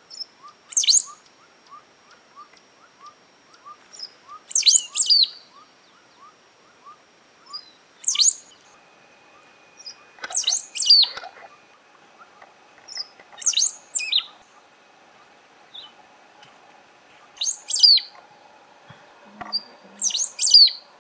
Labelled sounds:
Serra Finch (Embernagra longicauda)
- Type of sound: song